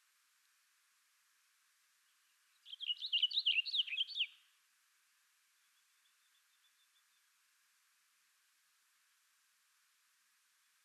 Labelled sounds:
Cassin's Finch (Haemorhous cassinii)
- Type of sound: song